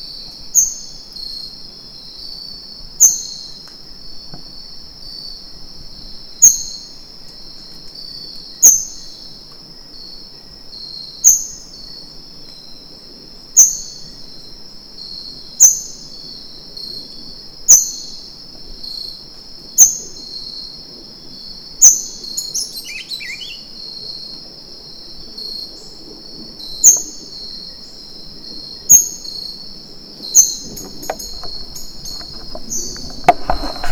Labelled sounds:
Buff-throated Saltator (Saltator maximus)